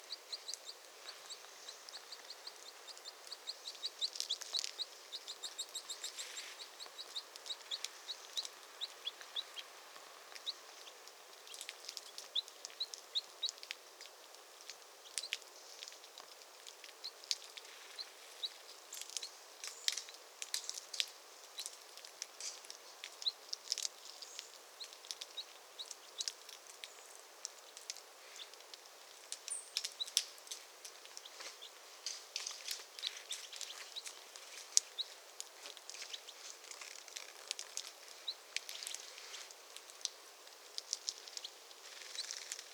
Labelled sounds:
Red Crossbill (Loxia curvirostra)
- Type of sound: alarm call, call
- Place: Gambaiseuil, Yvelines, Île-de-France, France
- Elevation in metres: 150
- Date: 2019-12-28 09:00